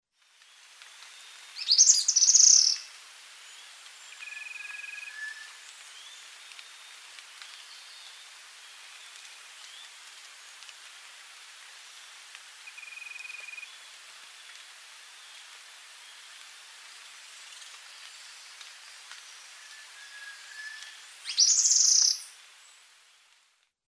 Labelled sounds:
Yellow-bellied Chat-Tyrant (Silvicultrix diadema)
- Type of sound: song
- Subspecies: gratiosa
- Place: Napo: upper Cordillera de los Huacamayos, Ecuador
- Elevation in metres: 2200